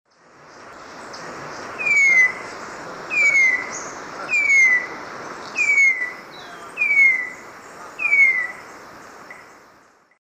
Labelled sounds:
Slaty-capped Shrike-Vireo (Vireolanius leucotis)
- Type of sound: song
- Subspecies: leucotis
- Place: Napo: km 11.6 Narupa-Loreto road, Ecuador
- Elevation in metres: 1135
- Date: 2001-11-23